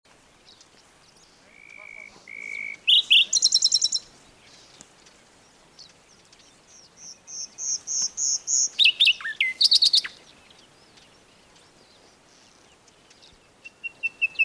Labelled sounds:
Common Nightingale (Luscinia megarhynchos)
- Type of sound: song
- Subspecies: golzii
- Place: Kyzylkol Lake, Kazakhstan
- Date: 2009-05-06 10:00